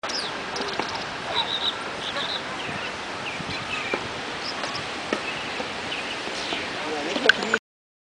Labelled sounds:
White-banded Mockingbird (Mimus triurus)
- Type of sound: song
- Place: Santos-SP, Brazil
- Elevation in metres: 0
- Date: 2007-08-30 10:45